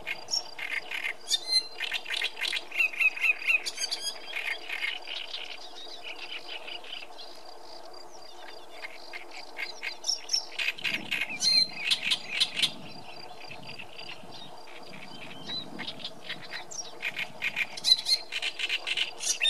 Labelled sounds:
Great Reed Warbler (Acrocephalus arundinaceus)
- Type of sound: song